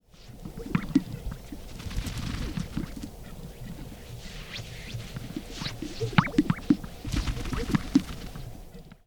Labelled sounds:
Sage Grouse (Centrocercus urophasianus)
- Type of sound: song
- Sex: male
- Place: Grouse lek, Jackson County, Colorado, United States
- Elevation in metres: 2600
- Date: 2017-04-30 5:18
- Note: Wing beats from two fighting males defending a leking territory